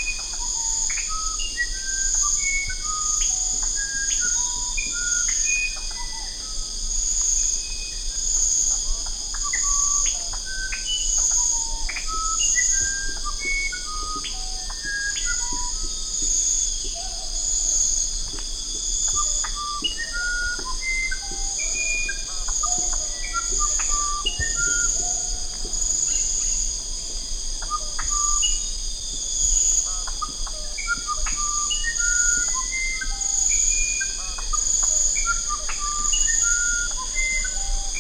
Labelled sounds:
Musician Wren (Cyphorhinus arada)
- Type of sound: song